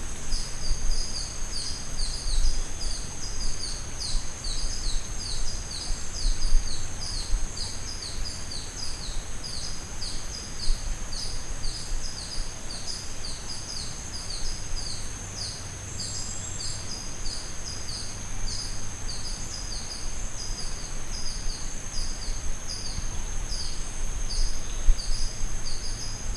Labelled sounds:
Long-billed Hermit (Phaethornis longirostris)
- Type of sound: song